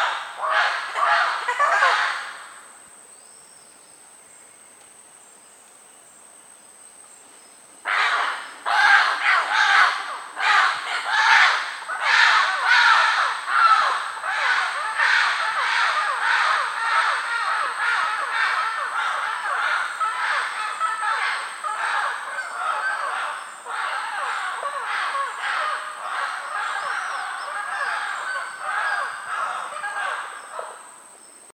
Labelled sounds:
Red-throated Caracara (Ibycter americanus)
- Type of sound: call